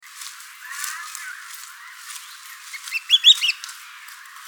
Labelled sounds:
Giant Kingbird (Tyrannus cubensis)
- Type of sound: call
- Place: Finca La Belen, Camaguey, Cuba
- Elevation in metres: 120
- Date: 2011-02-14 11:01